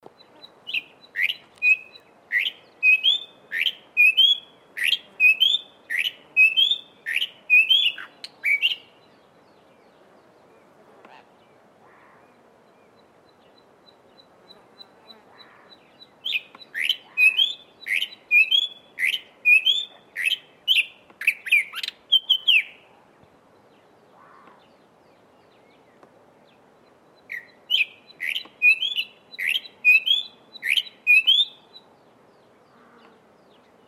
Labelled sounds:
Ant-eating Chat (Myrmecocichla formicivora)
- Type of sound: song
- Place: Cradock, Stormberg District, Eastern Cape, South Africa
- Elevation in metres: 1100
- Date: 2016-10-08 15:30